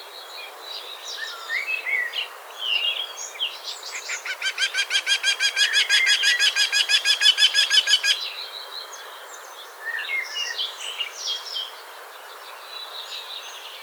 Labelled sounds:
Eurasian Wryneck (Jynx torquilla)
- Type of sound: song